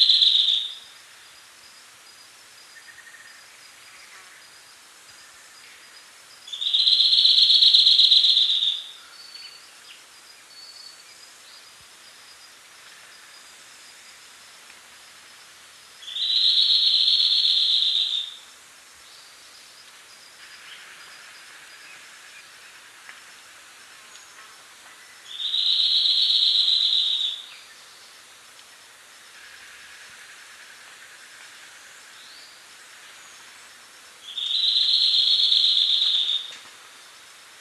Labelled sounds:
Scalloped Antbird (Myrmoderus ruficauda)